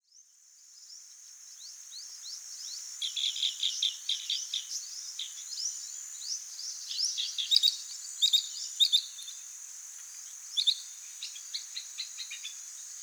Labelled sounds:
Asian Green Bee-eater (Merops orientalis)
- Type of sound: call
- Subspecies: ferrugeiceps
- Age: adult
- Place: Nam Kham Nature Reserve, Chiang Saen District, Chiang Rai, Thailand
- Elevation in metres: 360
- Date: 2021-12-26 11:30